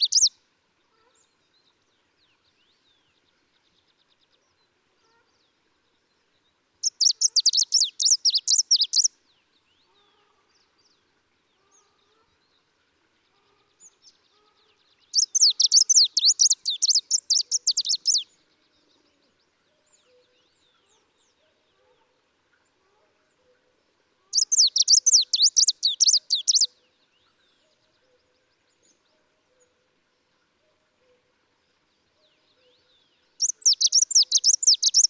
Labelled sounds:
Greenish Warbler (Phylloscopus trochiloides)
- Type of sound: song